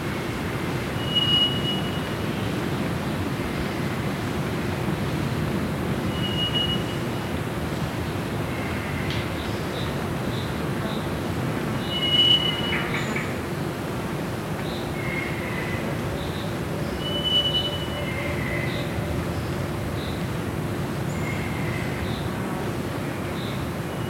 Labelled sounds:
Chestnut-bellied Monarch (Monarcha castaneiventris)
- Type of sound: song
- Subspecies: ugiensis
- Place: Tawaitara 3 km E Kirakira, Makira, Solomon Islands
- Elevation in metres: 20
- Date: 2006-11-23 17:40
- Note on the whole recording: All glossy black. Tape ref. A 492-506, 535-350